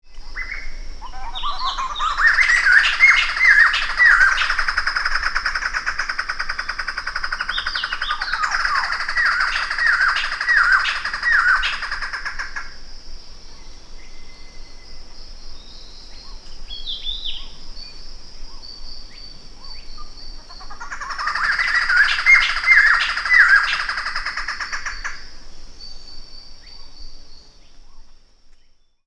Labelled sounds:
Grey Laughingthrush (Garrulax maesi)
- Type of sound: song
- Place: Tam Dao, Vietnam
- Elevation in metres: 800